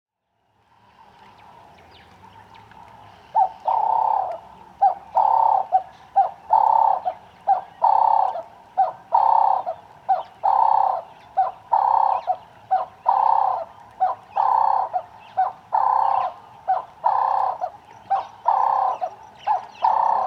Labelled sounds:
Ring-necked Dove (Streptopelia capicola)
- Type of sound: song
- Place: Northern Tuli Game Reserve, Botswana
- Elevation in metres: 550
- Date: 2023-09-09 07:00